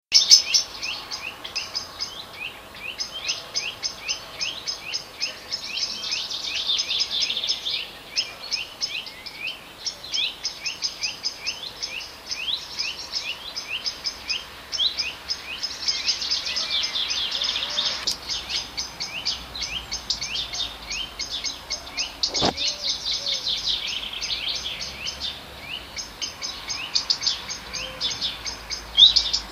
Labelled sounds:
Common Blackbird (Turdus merula)
- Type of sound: alarm call
- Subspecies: merula
- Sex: female, male
- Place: Parentis-en-Born, Landes forest, Aquitaine, France
- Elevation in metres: 40
- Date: 2013-04-20 20:30
- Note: Not modified recording. Hedgerows of Cherry-laurel and grassy areas in urban gardens. Probably calling to chase away a predator, cat or magpie in this area